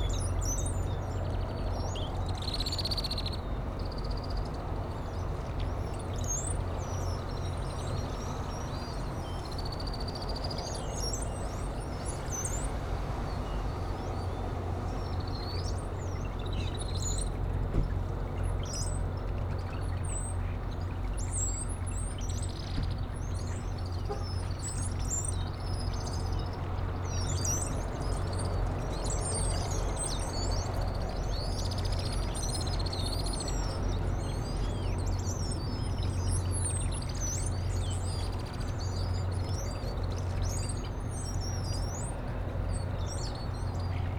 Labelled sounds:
Brown-headed Cowbird (Molothrus ater)